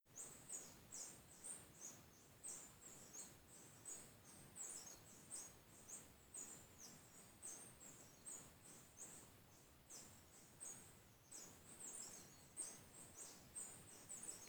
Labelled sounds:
Stripe-throated Hermit (Phaethornis striigularis)
- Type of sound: lekking
- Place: Finca Las Nubes, Alta Verapaz, Guatemala
- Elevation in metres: 900
- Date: 2014-03-09 09:00